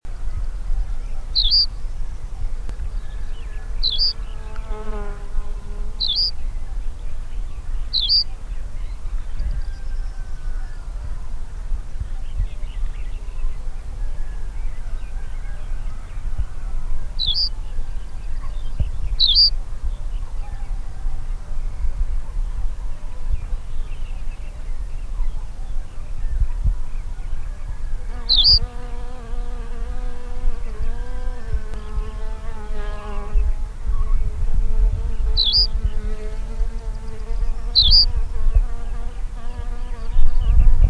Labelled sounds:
Tawny Pipit (Anthus campestris)
- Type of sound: song
- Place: near Dzhabagly village, southern Kazakhstan province, Kazakhstan
- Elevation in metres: 1150
- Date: 2008-05-28 09:00